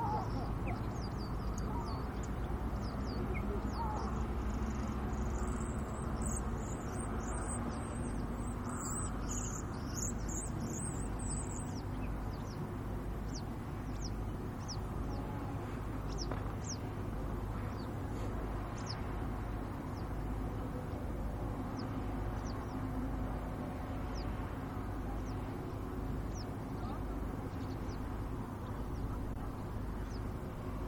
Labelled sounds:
Common Starling (Sturnus vulgaris)
- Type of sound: call, imitation, mimicry/imitation
- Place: Schlüttsiel (near Ockholm), Schleswig-Holstein, Germany
- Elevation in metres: 0
- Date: 2021-08-30 09:11